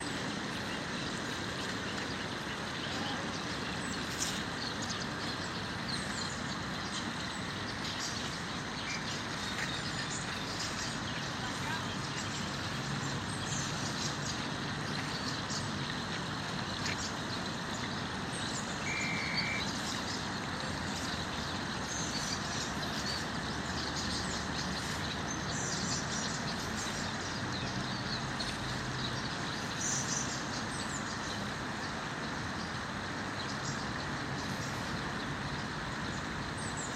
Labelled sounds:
Eurasian Reed Warbler (Acrocephalus scirpaceus)
- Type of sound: song
- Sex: male
- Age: adult
- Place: Kungsholmen, Stockholm Municipality, Stockholms län, Sweden
- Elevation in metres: 30
- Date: 2021-06-22 11:30